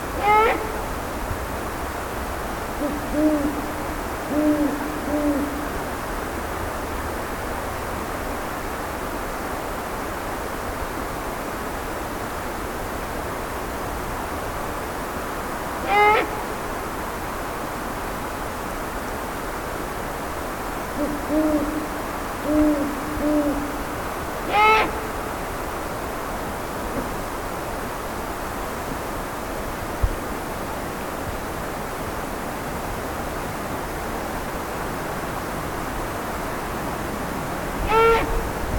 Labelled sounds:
Great Horned Owl (Bubo virginianus)
- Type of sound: call